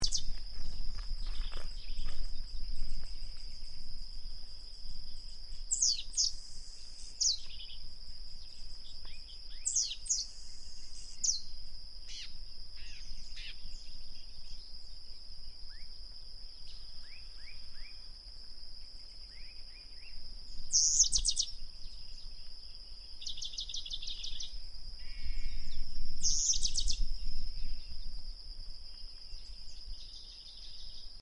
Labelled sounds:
Green Warbler-Finch (Certhidea olivacea)
- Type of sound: song
- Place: Los Gemelos, Santa Cruz, Galapagos, Ecuador
- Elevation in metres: 605
- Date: 2011-04-02 07:01